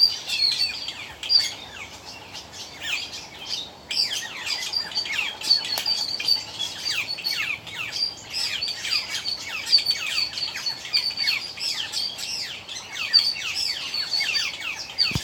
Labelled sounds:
Australasian Figbird (Sphecotheres vieilloti)
- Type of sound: song